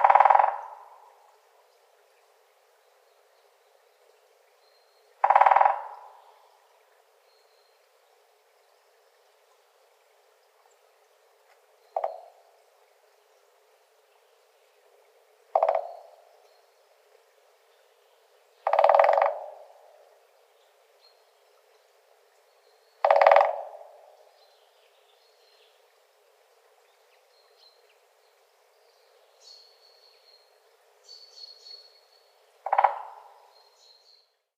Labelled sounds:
Great Spotted Woodpecker (Dendrocopos major)
- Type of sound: drumming